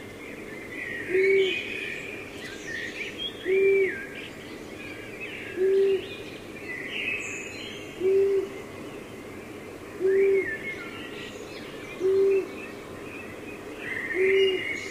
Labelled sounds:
Long-eared Owl (Asio otus)
- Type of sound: call